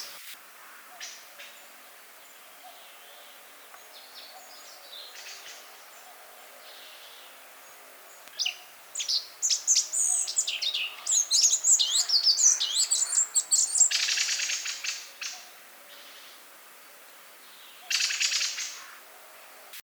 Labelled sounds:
Dark-sided Flycatcher (Muscicapa sibirica)
- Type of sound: song